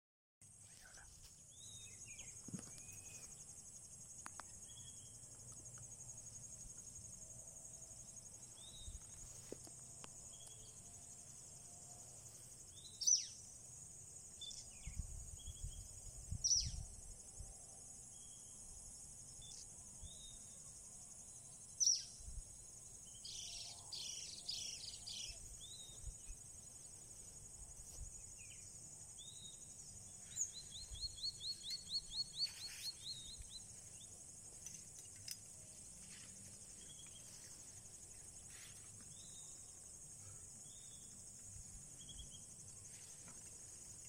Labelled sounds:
Social Flycatcher (Myiozetetes similis)
- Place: La Florida Airport (near Tumaco), San Andres de Tumaco, Nariño, Colombia
- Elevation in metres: 0
- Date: 2016-01-05 07:00